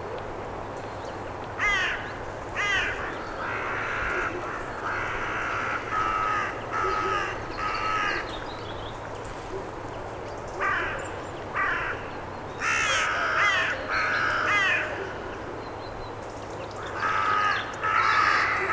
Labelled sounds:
Carrion Crow (Corvus corone)
- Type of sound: call